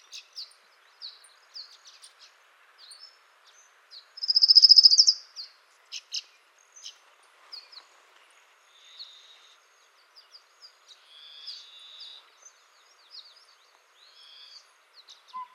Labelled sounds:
Northern Pygmy Owl (Glaucidium californicum)
- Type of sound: song